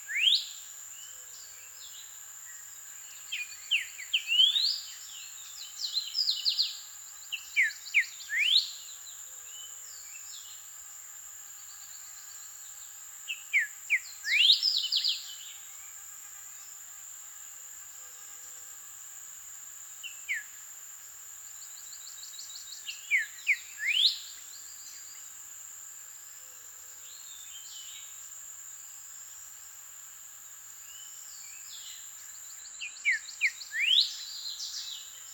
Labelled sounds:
Cinnamon-bellied Saltator (Saltator grandis)
- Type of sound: song